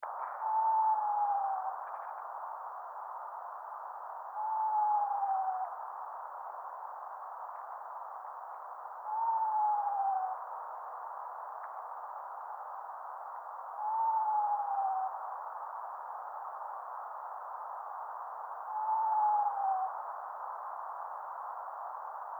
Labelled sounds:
Eastern Screech Owl (Megascops asio)
- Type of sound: song
- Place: Pittsburgh, Allegheny County, Pennsylvania, United States
- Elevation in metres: 320
- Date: 2014-12-27 07:25
- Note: An Eastern Screech-Owl at the mouth of Fern Hollow, Frick Park, USA